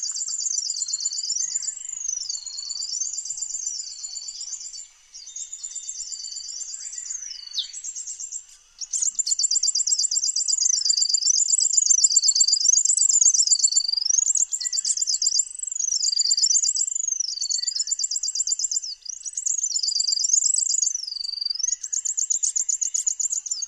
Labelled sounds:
Forest Penduline Tit (Anthoscopus flavifrons)